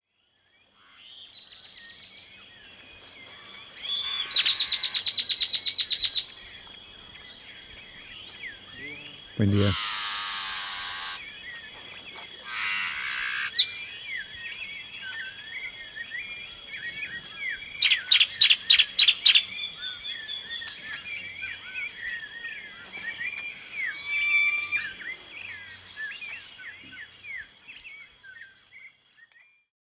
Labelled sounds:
Great-tailed Grackle (Quiscalus mexicanus)
- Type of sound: song
- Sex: male
- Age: adult
- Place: Los Tarrales, Suchitepéquez, Guatemala
- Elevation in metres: 750
- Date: 2023-03-31 07:48
- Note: Advertising from a tall palm tree near a cleared area